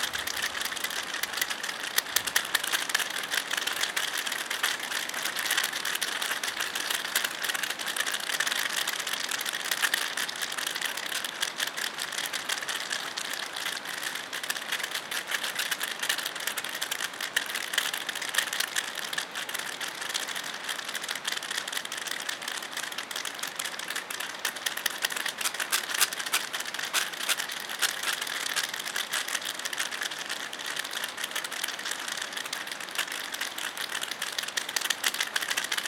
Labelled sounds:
Oilbird (Steatornis caripensis)